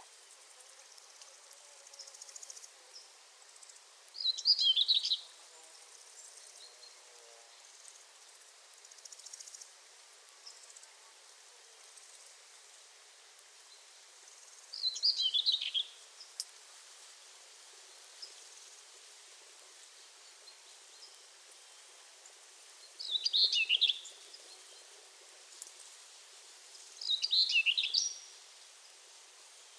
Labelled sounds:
Common Whitethroat (Curruca communis)
- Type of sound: song